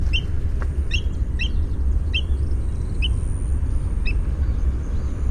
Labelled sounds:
American Avocet (Recurvirostra americana)
- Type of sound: alarm call, flight call
- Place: Minatitlan, refineria de SAnta Alejandrina, Veracruz, Mexico
- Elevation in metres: 40
- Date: 2015-11-30 08:30